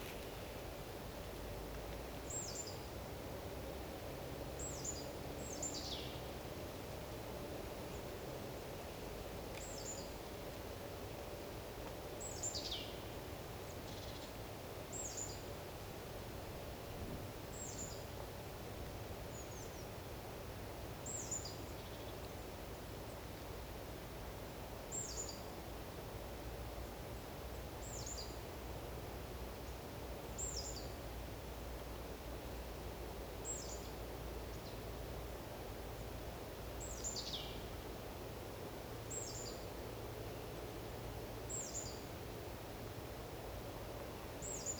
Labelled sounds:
Great Tit (Parus major)
- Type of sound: call
- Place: Stupava, Malacky District, Bratislava Region, Slovakia
- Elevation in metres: 320
- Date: 2023-01-27 10:00
- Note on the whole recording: the oak-hornbeam forest, Carpathians, overcast, light breeze, 0 degrees Celsius, high-passed